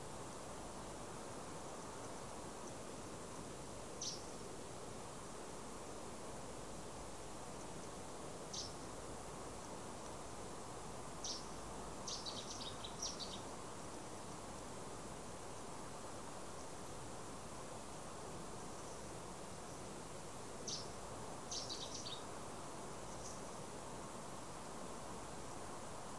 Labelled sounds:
Cetti's Warbler (Cettia cetti)
- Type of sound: song